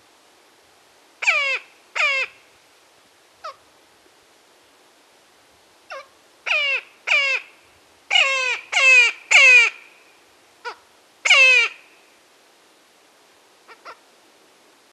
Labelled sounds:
Magellanic Woodpecker (Campephilus magellanicus)